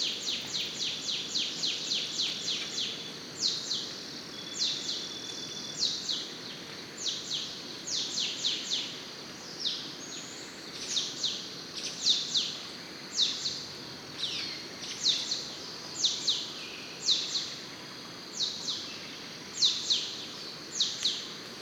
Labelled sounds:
Mountain Bulbul (Ixos mcclellandii)
- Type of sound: call